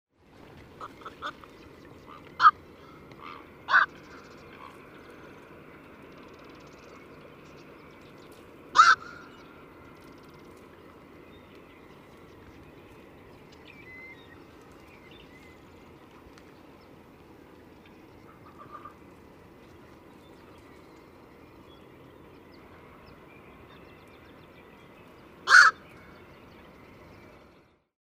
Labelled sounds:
Black-crowned Night Heron (Nycticorax nycticorax)
- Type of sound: flight call
- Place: Finney Lake, Calipatria, Imperial County, California, United States
- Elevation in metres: -50
- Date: 2018-01-31 17:16
- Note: flight as it was getting dark